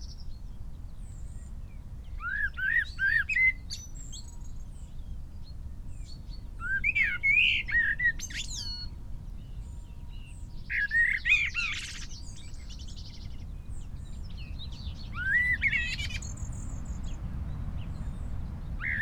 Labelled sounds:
Common Blackbird (Turdus merula)
- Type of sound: song